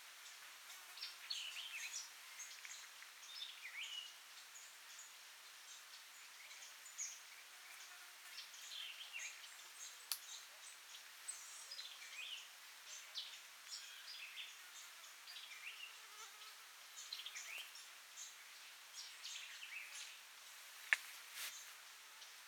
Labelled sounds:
White-eyed Vireo (Vireo griseus)